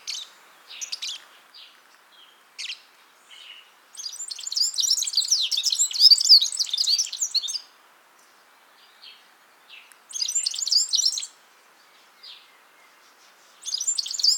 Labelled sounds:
Cape Canary (Serinus canicollis)
- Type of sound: song